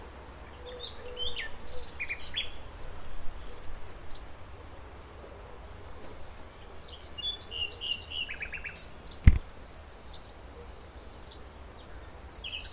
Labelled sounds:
Common Nightingale (Luscinia megarhynchos)
- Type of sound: call, subsong
- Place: Baix Camp (near Cambrils), Tarragona, Catalunya, Spain
- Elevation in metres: 0
- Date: 2020-06-11 11:30